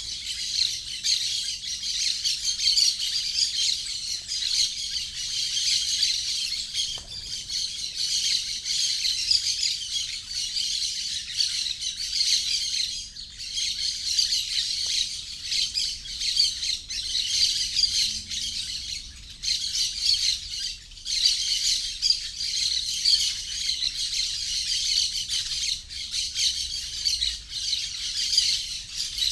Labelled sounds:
Yellow-chevroned Parakeet (Brotogeris chiriri)
- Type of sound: song